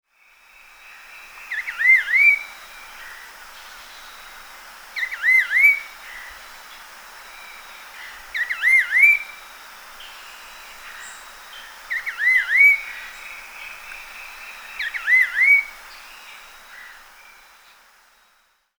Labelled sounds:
Rufous-browed Peppershrike (Cyclarhis gujanensis)
- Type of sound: canto
- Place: Trilha dos 3 Picos - Início, Brazil
- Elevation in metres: 1080
- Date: 2019-06-16 08:45